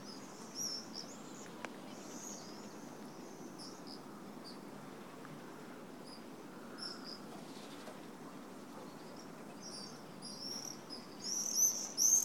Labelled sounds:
Common Swift (Apus apus)
- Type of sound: call
- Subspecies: apus
- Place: Norwich, Norfolk, England, United Kingdom
- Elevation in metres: 10
- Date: 2020-07-24 21:05